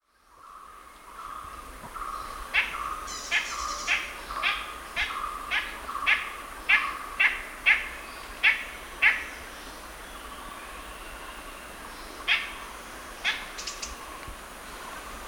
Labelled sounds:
White-throated Bulbul (Alophoixus flaveolus)
- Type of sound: call, song
- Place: Thi Nuey Station, Thung Yai Naresuan Wildlife Sanctuary, Thailand
- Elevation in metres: 800
- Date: 2015-01-02 16:00